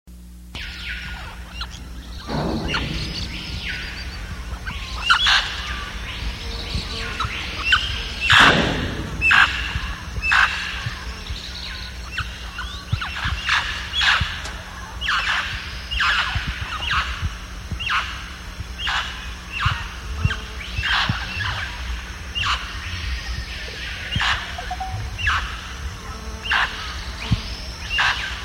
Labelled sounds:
Kawall's Amazon (Amazona kawalli)
- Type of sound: call
- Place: Cristalino Jungle Lodge, MT, Brazil
- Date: 2002-06-02 7:15
- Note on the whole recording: flight calls of six ind